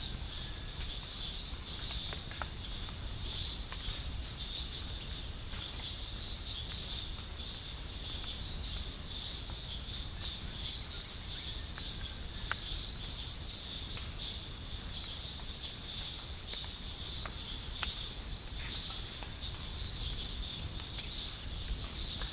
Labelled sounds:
Bluish Flowerpiercer (Diglossa caerulescens)